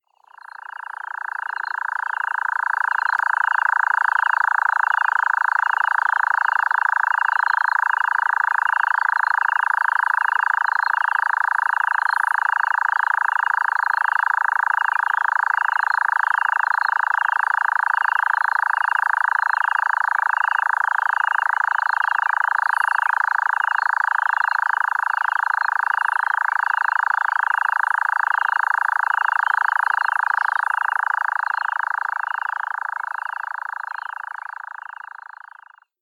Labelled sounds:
Rufous-cheeked Nightjar (Caprimulgus rufigena)
- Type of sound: call
- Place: City of Matlosana (near Klerksdorp), Southern DC, North West, South Africa
- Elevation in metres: 1400
- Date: 2021-12-31 04:30